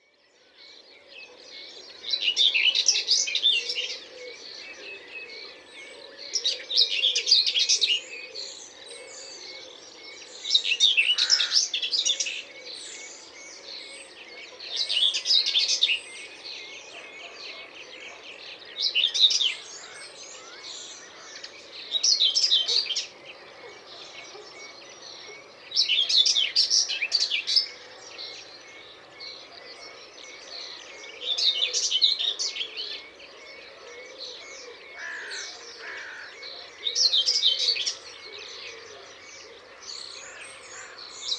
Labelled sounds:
Common Whitethroat (Curruca communis)
- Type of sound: song
- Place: Arrondissement des Sables-d'Olonne (near Notre-Dame-de-Monts), Vendée, Pays de la Loire, La Croix Givrand, France
- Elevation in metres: 0
- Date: 2021-05-07 07:34